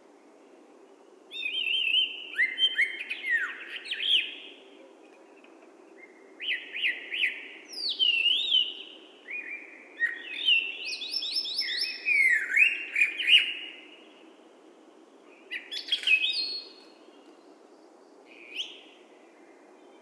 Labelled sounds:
Chinese Blackbird (Turdus mandarinus)
- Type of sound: dawn song